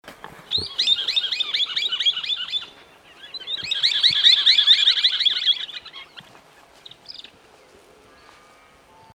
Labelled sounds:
Scimitar-billed Woodcreeper (Drymornis bridgesii)
- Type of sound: song
- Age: adult
- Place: Barra do Quaraí, Rio Grande do Sul, Brazil
- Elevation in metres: 50
- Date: 2019-11-25 07:00